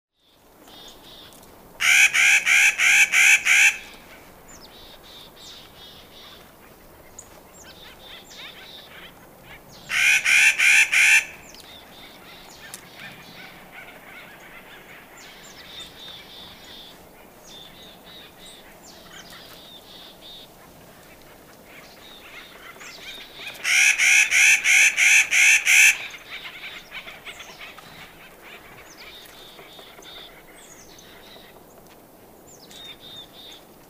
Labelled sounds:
Clark's Nutcracker (Nucifraga columbiana)
- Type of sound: call
- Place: Mount Laguna, Agua Dulce Creek, San Diego County, California, United States
- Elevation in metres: 1700
- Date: 2018-11-18 08:00